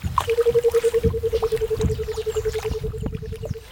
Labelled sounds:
White-browed Coucal (Centropus superciliosus)
- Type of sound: song
- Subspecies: superciliosus
- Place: Lake Baringo, Kenya
- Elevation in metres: 970
- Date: 2023-04-10 09:30
- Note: Not seen by me